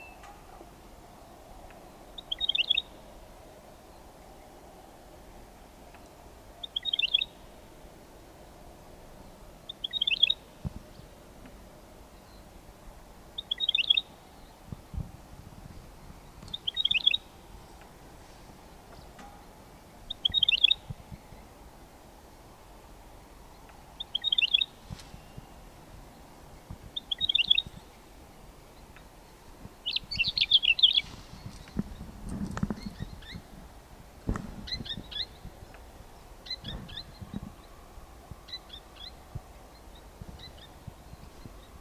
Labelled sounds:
Large-billed Lark (Galerida magnirostris)
- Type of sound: call